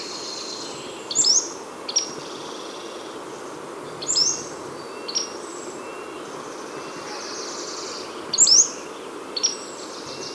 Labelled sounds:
Pacific-slope Flycatcher (Empidonax difficilis)
- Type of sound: song
- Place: Olympia, Thurston County, Washington, United States
- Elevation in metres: 20
- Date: 2019-05-01 08:05
- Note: Less than 20' from ground level in W. Red Cedar. Normalized to -3 dB